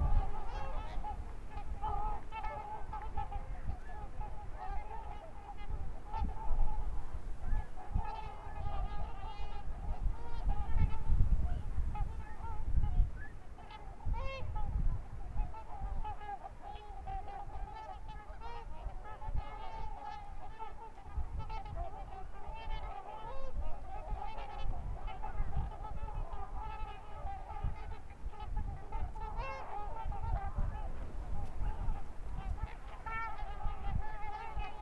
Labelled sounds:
Trumpeter Swan (Cygnus buccinator)
- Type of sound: call